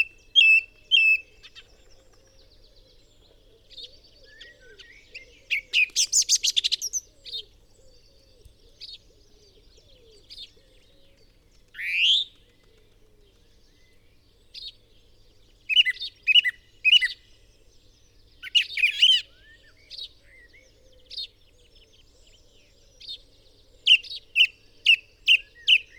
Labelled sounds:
Song Thrush (Turdus philomelos)
- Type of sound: song